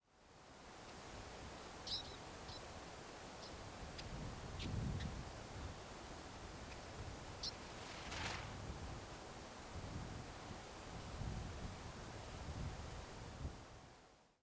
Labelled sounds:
Eurasian Siskin (Spinus spinus)
- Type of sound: flight call
- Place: Schlappinerjoch, Gargellen, Bez. Bludenz, Vorarlberg, Austria
- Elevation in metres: 2200
- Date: 2021-10-25 09:30